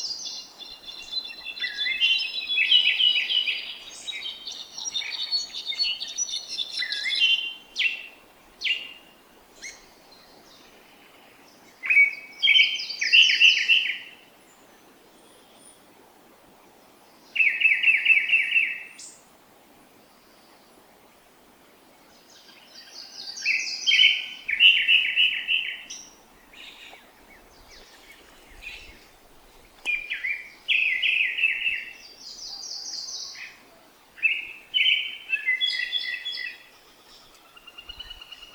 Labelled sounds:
Rufous-collared Thrush (Turdus rufitorques)
- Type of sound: song